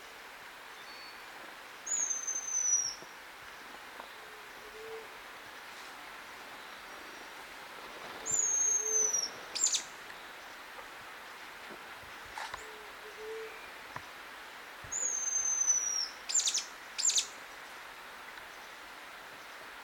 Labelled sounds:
Maroon-belted Chat-Tyrant (Ochthoeca thoracica)